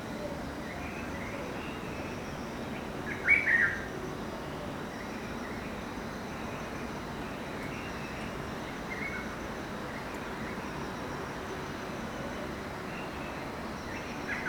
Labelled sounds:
Dark-capped Bulbul (Pycnonotus tricolor)
- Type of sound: song